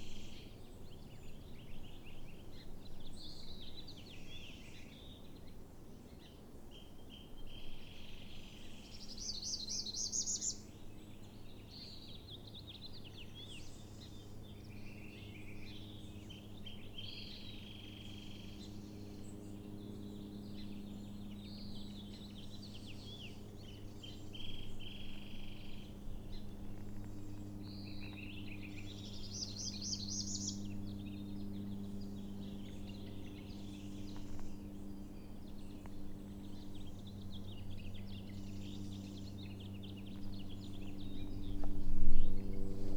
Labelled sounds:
Northern Parula (Setophaga americana)
- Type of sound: song